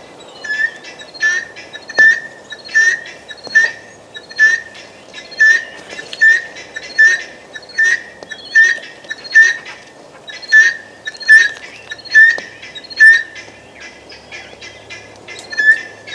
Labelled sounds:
Helmeted Guineafowl (Numida meleagris)